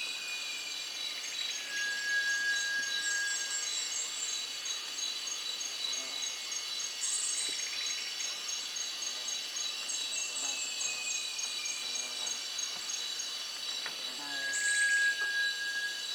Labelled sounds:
Rail-babbler (Eupetes macrocerus)